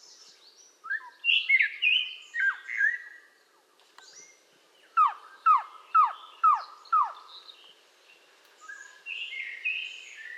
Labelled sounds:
Mountain Trogon (Trogon mexicanus)
- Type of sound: song